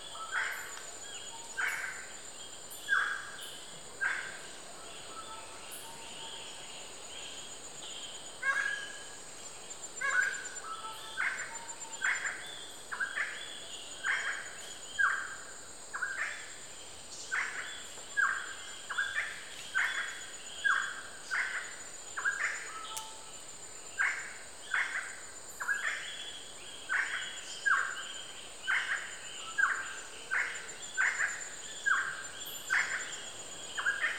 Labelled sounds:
Helmeted Friarbird (Philemon buceroides)
- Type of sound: call